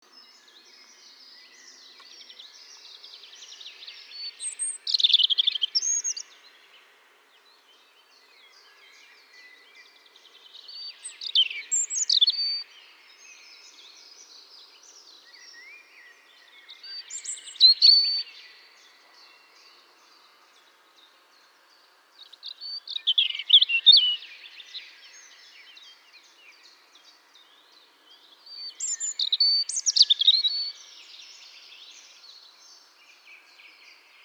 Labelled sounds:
European Robin (Erithacus rubecula)
- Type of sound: song
- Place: Val-Maravel, Drome, Rhone-Alpes, France
- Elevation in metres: 1200
- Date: 2013-06-16 07:00